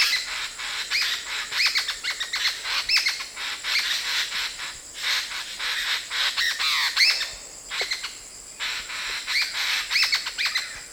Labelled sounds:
Jungle Babbler (Argya striata)
- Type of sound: call